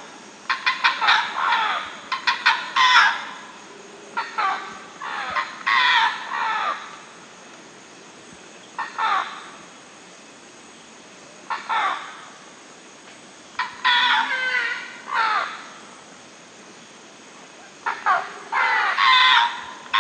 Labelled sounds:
Red-throated Caracara (Ibycter americanus)
- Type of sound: call